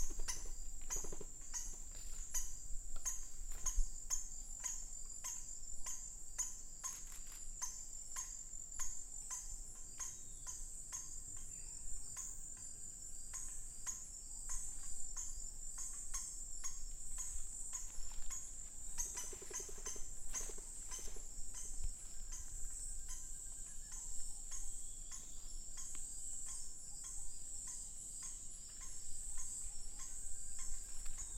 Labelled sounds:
Crimson-bellied Woodpecker (Campephilus haematogaster)
- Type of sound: alarm call
- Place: Sendero El Valle - Utria (first part), Colombia
- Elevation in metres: 30
- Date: 2017-03-29 08:00